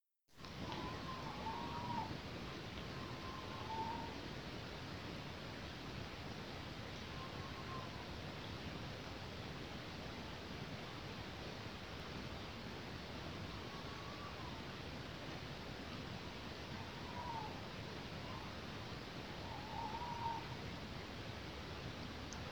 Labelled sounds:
Tawny Owl (Strix aluco)
- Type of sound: call
- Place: Recoaro Terme, Provincia di Vicenza, Veneto, Italy
- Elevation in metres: 850
- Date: 2019-09-26 06:00